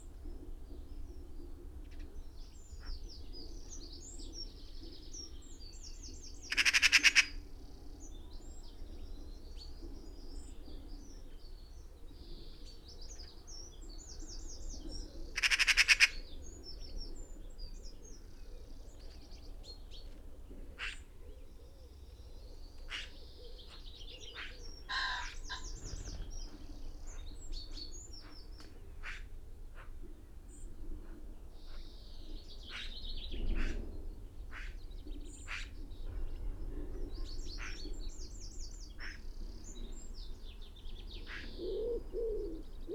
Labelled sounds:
Eurasian Magpie (Pica pica)